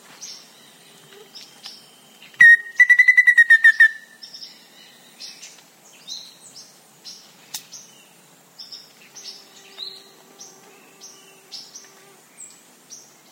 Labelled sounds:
Black-faced Antthrush (Formicarius analis)
- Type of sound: song